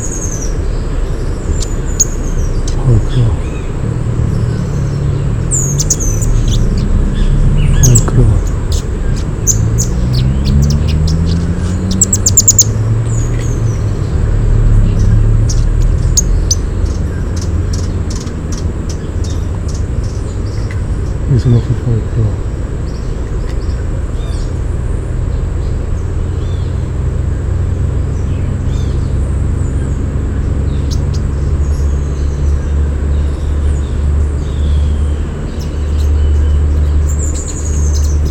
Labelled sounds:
Scaly-breasted Hummingbird (Phaeochroa cuvierii)
- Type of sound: song